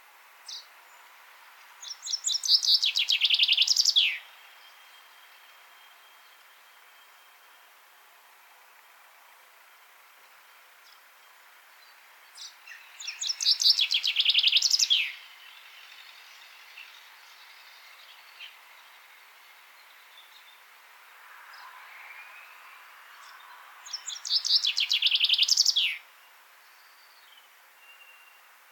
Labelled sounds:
Common Chaffinch (Fringilla coelebs)
- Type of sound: song
- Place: Saint-Mihiel, Meuse, Grand Est, France
- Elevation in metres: 220
- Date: 2018-03-23 18:10